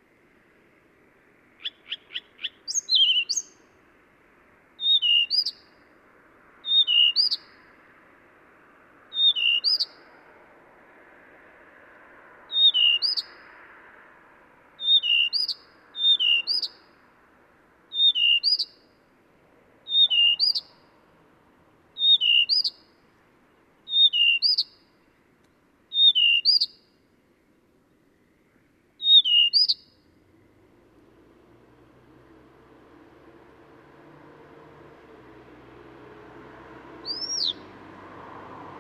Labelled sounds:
Blyth's Reed Warbler (Acrocephalus dumetorum)
- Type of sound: song